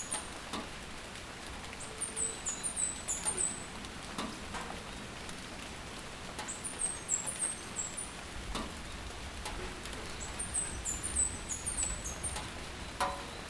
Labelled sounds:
Orange-billed Sparrow (Arremon aurantiirostris)
- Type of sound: song